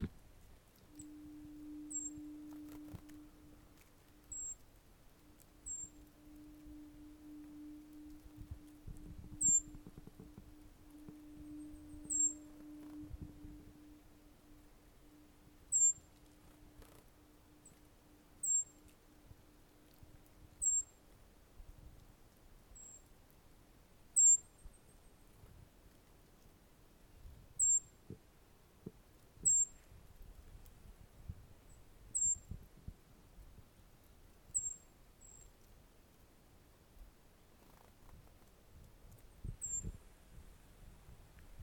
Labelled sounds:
Brown Creeper (Certhia americana)
- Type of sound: call
- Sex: female, male
- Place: Seal Island, Yarmouth County, Nova Scotia, Canada
- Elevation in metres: 10
- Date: 2016-06-05 11:53
- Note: Recorded on Seal Island. Zoom H2n